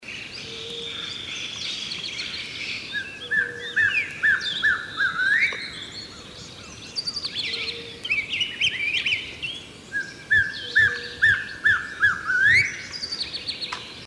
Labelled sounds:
Watkins's Antpitta (Grallaria watkinsi)
- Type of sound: song
- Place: Loja: Tambo Negro 10 km E Macará, Ecuador
- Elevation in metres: 650
- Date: 1991-02-05 07:20